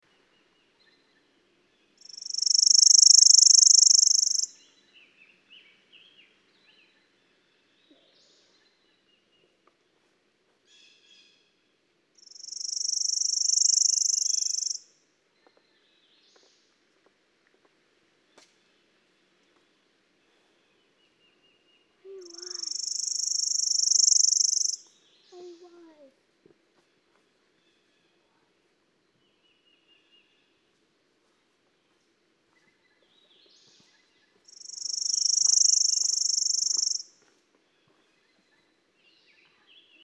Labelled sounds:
Worm-eating Warbler (Helmitheros vermivorum)
- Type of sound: song
- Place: Sturgis, Winston County, Mississippi, United States
- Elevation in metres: 160
- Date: 2016-04-29 10:00
- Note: Bird heard singing in the distance. Came straight in to minimal playback. Perched directly over head and sang for approximately 10 min